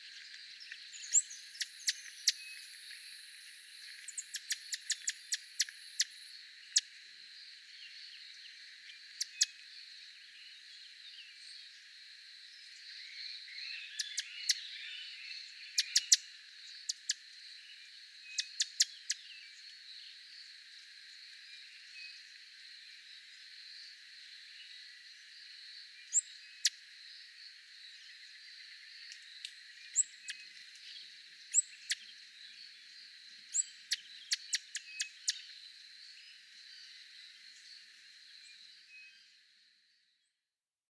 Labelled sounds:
Stripe-headed Sparrow (Peucaea ruficauda)
- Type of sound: call